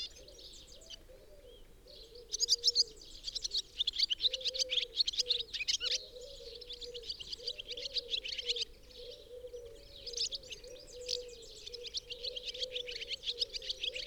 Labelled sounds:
Barn Swallow (Hirundo rustica)